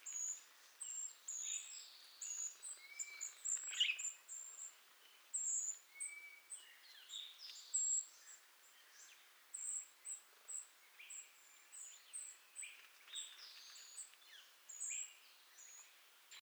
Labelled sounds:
Brown Creeper (Certhia americana)
- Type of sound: call